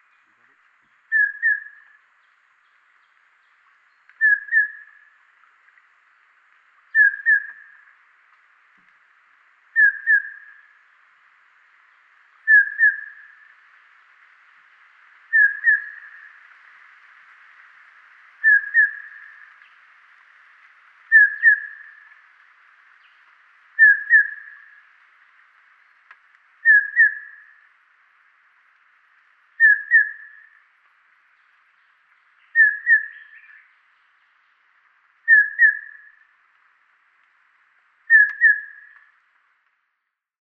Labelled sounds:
Moustached Hawk-Cuckoo (Hierococcyx vagans)
- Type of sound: song